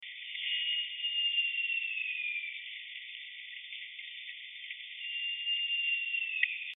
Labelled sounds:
Great Jacamar (Jacamerops aureus)
- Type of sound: call
- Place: Ome Ecological Station, Purite River, Amazonas dep. 70 Km N of Leticia, Colombia
- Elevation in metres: 110
- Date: 2009-07-01